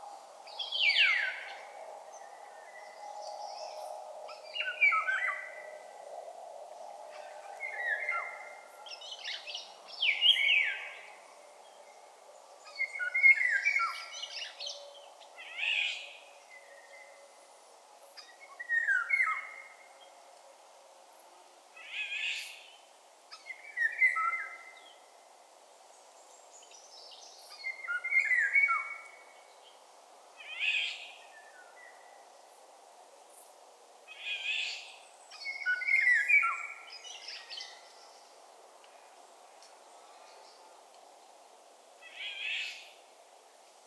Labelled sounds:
Eurasian Golden Oriole (Oriolus oriolus)
- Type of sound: song